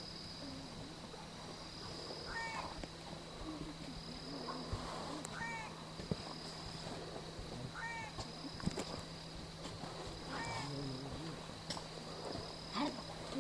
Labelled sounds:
Blue Bird-of-paradise (Paradisaea rudolphi)